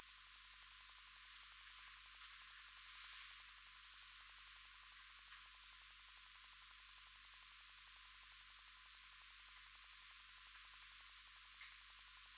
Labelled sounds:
Uromenus maroccanus
- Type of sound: calling song
- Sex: male
- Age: adult
- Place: Algeciras/Cadiz?, Sierra del Nino NW Algeciras, Spain
- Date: 1984-08-28 23:30
- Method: studio recording
- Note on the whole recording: Filename: urmr8405.wav; tape no.: U41/84g; oder CH0654-5; Bandgeschwindigkeit 9,5 cm/s; URMR8402-05 ohne Unterbrechung, zwischen URMR8404 und 05 9 min ohne Gesang; im Hintergrund Thyreonotus corsius, Tettigonia hispanica, Platystolus ramburii